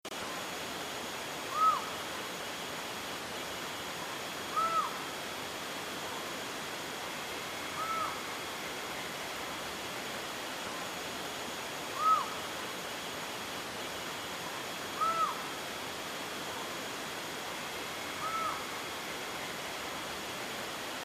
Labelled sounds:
Collared Forest Falcon (Micrastur semitorquatus)
- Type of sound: song
- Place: Viçosa, Minas Gerais, Brazil
- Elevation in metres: 800
- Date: 2011-08-09 05:30